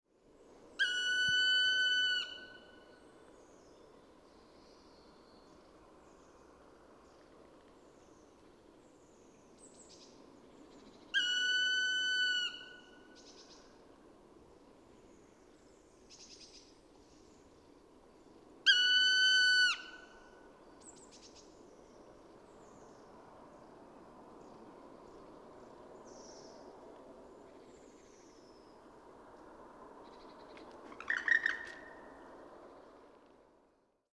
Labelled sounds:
Black Woodpecker (Dryocopus martius)
- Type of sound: call, flight call
- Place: Hulta hage, Tiveden Västergötland, Sweden
- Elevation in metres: 160
- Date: 2017-03-11 08:26